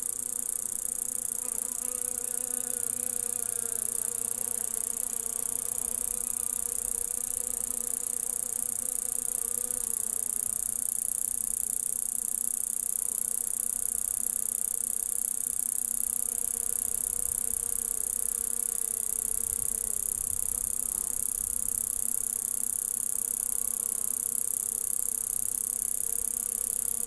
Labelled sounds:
Heath Bushcricket (Gampsocleis glabra)
- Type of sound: calling song